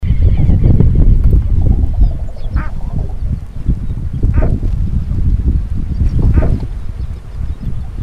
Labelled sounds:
Rosy-billed Pochard (Netta peposaca)
- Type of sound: flight call
- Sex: female
- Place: Piracicaba, São Paulo, Brazil
- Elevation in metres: 460
- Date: 2013-02-26 10:00